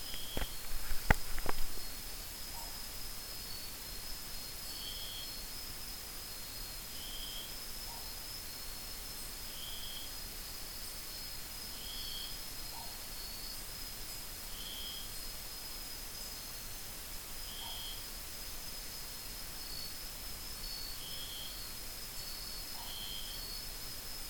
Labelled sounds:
Luzon Hawk-Owl (Ninox philippensis)
- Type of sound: call
- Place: Sibaliw Research Station Panay, Philippines
- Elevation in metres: 800
- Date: 2018-04-17 19:30